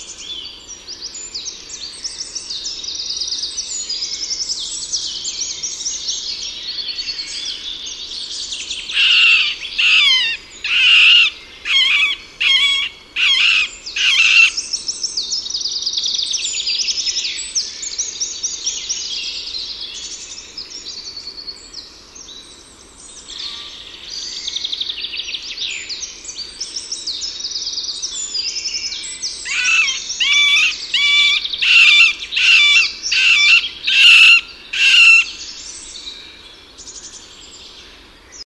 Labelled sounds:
Middle Spotted Woodpecker (Dendrocoptes medius)